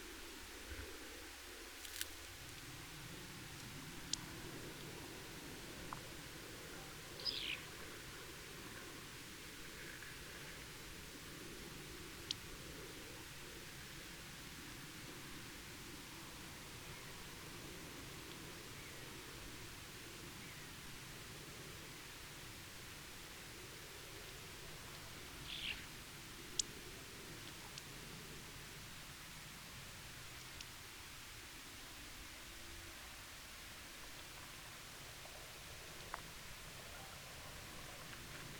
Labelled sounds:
Corn Bunting (Emberiza calandra)